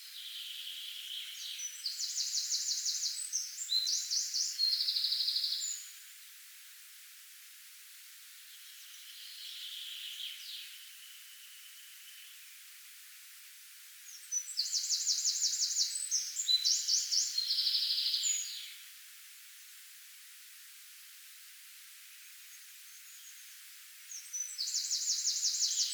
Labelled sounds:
Eurasian Wren (Troglodytes troglodytes)
- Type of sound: song